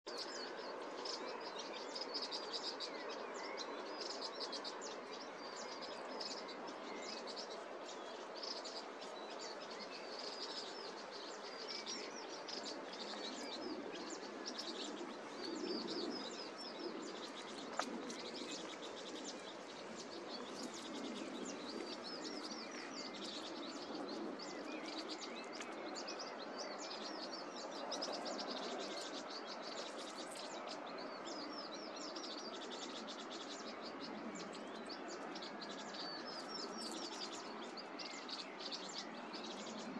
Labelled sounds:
Vinous-throated Parrotbill (Sinosuthora webbiana)
- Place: Inarzo, Province of Varese, Lombardy, Italy
- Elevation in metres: 240
- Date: 2022-06-22 18:00